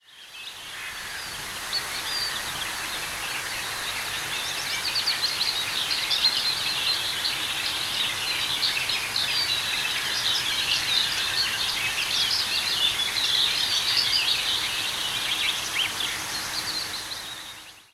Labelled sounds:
Booted Warbler (Iduna caligata)
- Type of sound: song
- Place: Hanko, Hangon lintuasema, Finland
- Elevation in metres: 10
- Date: 2020-06-03 05:30